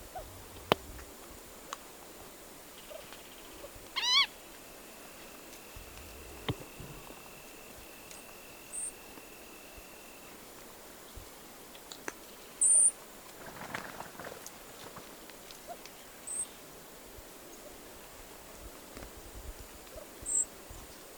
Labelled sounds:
Green-tailed Towhee (Pipilo chlorurus)
- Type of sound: call